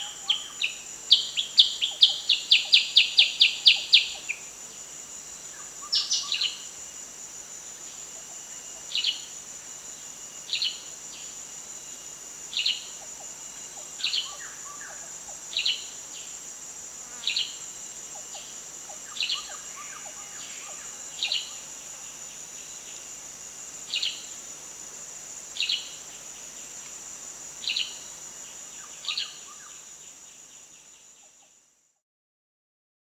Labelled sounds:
Black-headed Bulbul (Brachypodius melanocephalos)
- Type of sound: call